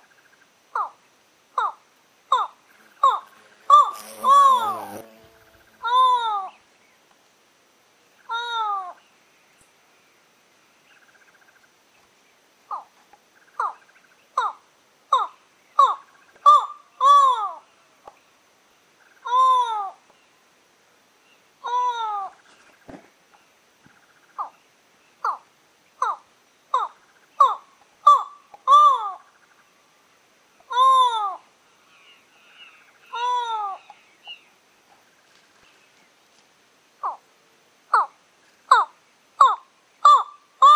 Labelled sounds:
Collared Forest Falcon (Micrastur semitorquatus)
- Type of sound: song